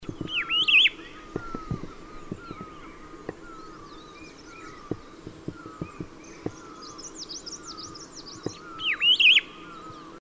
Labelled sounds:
Variegated Laughingthrush (Trochalopteron variegatum)
- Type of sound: song
- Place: Chamoli, Uttarakhand, India
- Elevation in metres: 2900
- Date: 2013-05-23 10:30